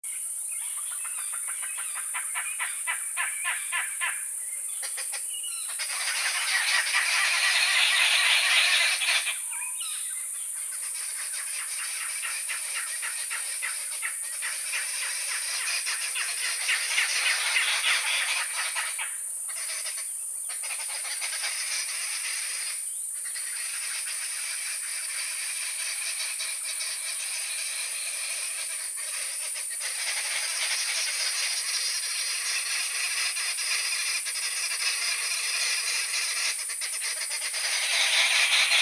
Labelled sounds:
Green Wood Hoopoe (Phoeniculus purpureus)
- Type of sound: call
- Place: Mmabolela Reserve, Limpopo, South Africa
- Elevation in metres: 750
- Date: 2014-11-27 18:00
- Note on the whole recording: A group of Green Wood Hoopoe's cackling at dusk. Recorded in gallery forest along a dry river bed on the Limpopo River. This is part of a 17 hour long recording session where the mics were left in the river bed and I was about 5-10km away at the homestead in the reserve